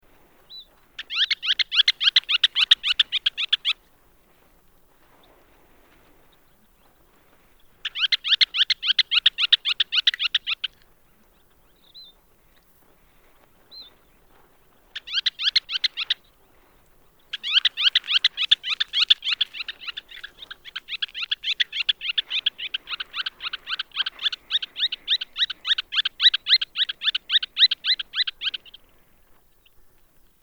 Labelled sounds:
Common Miner (Geositta cunicularia)
- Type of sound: song
- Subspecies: cunicularia
- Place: Pali Aike entrance road, XII Region, Chile
- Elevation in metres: 100
- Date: 2011-10-27 09:00
- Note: natural vocalization, song during flight displays